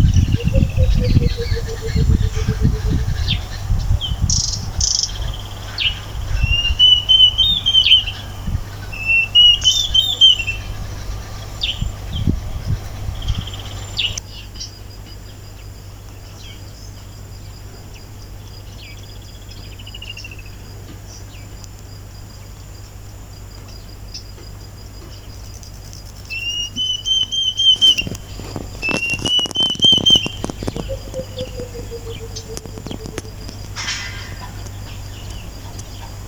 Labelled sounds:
Diederik Cuckoo (Chrysococcyx caprius)